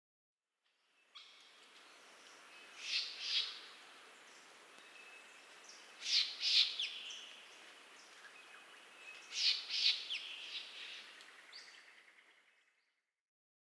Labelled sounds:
White-naped Honeyeater (Melithreptus lunatus)
- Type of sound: call
- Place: Dharug National Park (near Gunderman), New South Wales, Australia
- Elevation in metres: 220
- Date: 2012-06-06 10:00